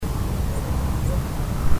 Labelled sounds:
Cinnamon Warbling Finch (Poospiza ornata)
- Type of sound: call
- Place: Aeropuerto de la ciudad de La Rioja, prov. La Rioja, Argentina
- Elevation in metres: 200
- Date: 2012-04-24